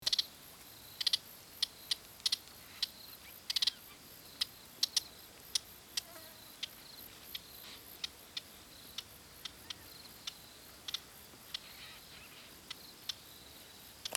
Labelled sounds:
Thick-billed Warbler (Arundinax aedon)
- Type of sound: call
- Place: Beijing, Beijing, China
- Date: 2013-09-01 07:00